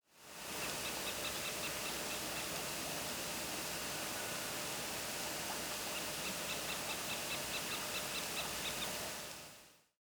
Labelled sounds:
Common Moorhen (Gallinula chloropus)
- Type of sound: nocturnal flight call
- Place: Cordes-sur-Ciel, Tarn, Occitanie, France
- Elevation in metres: 280
- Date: 2022-08-12 04:30
- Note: High-pass filtered. ls-12 + em172